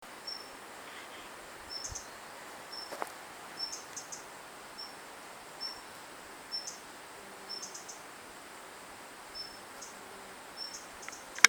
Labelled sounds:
Slaty-blue Flycatcher (Ficedula tricolor)
- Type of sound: call
- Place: Mon Pin, Amphoe Fang, Chang Wat Chiang Mai, Thailand
- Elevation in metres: 1600
- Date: 2016-03-29 15:30
- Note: Call notes